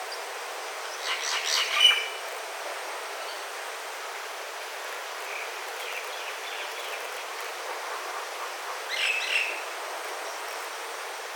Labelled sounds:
Common Myna (Acridotheres tristis)
- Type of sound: song
- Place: Shoal Bay 19, Andaman and Nicobar Islands, India
- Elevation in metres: 3
- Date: 2022-03-23